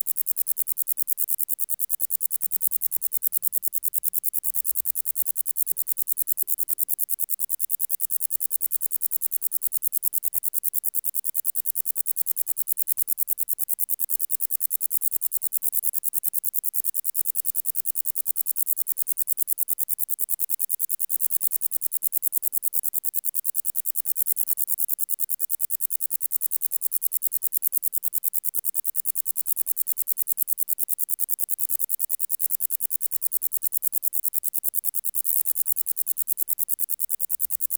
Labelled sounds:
Croatian Meadow Bush-cricket (Bicolorana kraussi)
- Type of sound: calling song